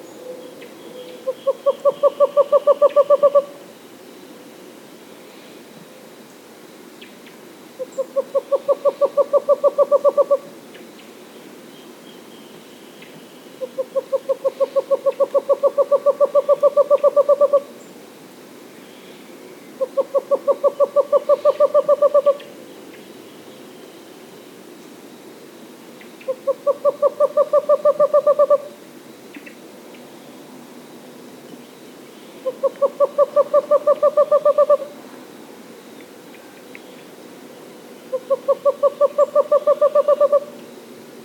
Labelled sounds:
Western Screech Owl (Megascops kennicottii)